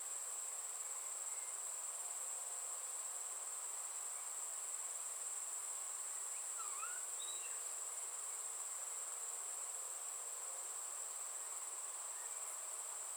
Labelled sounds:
Common Blackbird (Turdus merula)